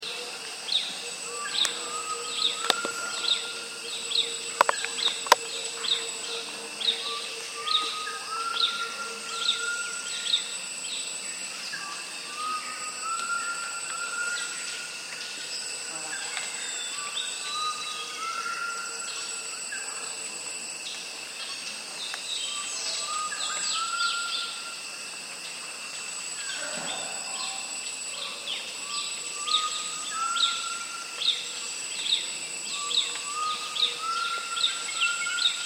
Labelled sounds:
Black Cuckoo (Cuculus clamosus)
- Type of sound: song
- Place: Bobiri Butterfly Reserve, Ghana
- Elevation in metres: 220
- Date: 2014-03-06 09:30